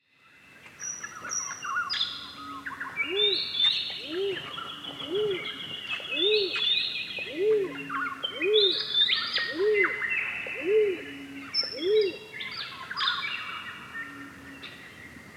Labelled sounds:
Crested Pigeon (Ocyphaps lophotes)
- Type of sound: song
- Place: The Pilliga, New South Wales, Australia
- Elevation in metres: 320
- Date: 2020-06-29 07:30